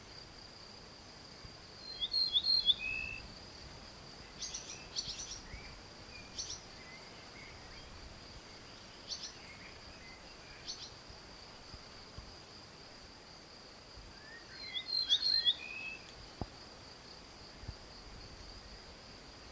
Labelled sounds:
Ortolan Bunting (Emberiza hortulana)
- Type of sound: song
- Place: Camerana, Italy
- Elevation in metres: 600
- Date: 2011-05-28